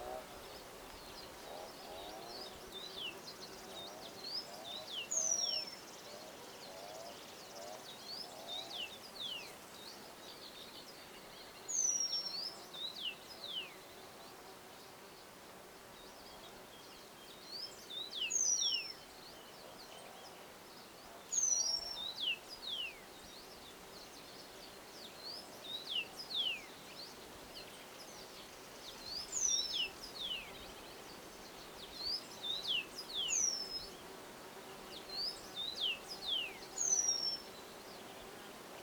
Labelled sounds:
Eurasian Penduline Tit (Remiz pendulinus)
- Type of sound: call-song